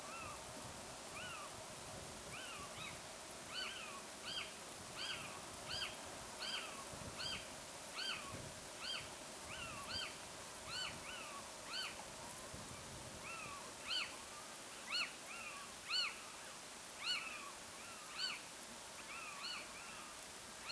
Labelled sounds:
Little Owl (Athene noctua)
- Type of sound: call, song
- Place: Villepreux, Yvelines, Île-de-France, France
- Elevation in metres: 80
- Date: 2020-03-20 05:00